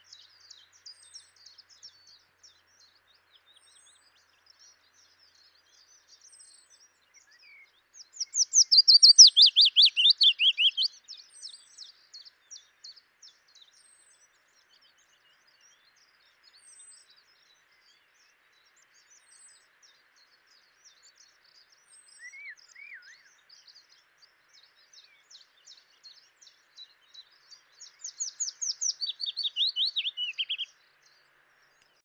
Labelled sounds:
Willow Warbler (Phylloscopus trochilus)
- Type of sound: song